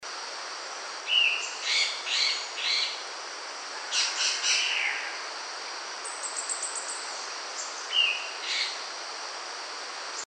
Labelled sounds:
Balicassiao (Dicrurus balicassius)
- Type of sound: song
- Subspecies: mirabilis
- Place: Nug-As Forest, Alcoy, Cebu, Central Visayas, Philippines
- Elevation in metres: 750
- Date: 2020-03-03 08:29